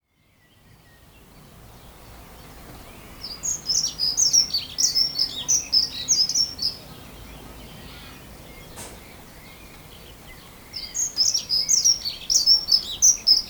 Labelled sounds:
Dunnock (Prunella modularis)
- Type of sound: song
- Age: adult
- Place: Poitiers, Vienne, Nouvelle-Aquitaine, France
- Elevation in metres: 100
- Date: 2023-05-07 12:00